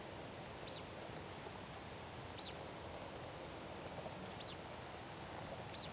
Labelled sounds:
Richard's Pipit (Anthus richardi)
- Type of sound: flight call
- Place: Letonice, Vyškov, Jihomoravský kraj, Czech Republic
- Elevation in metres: 300
- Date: 2019-09-15 08:10
- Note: Shortened interval before last call